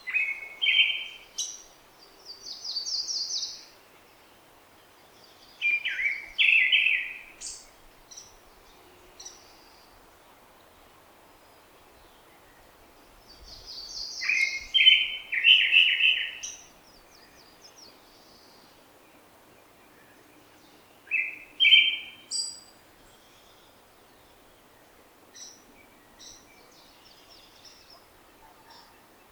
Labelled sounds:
Black Thrush (Turdus infuscatus)
- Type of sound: song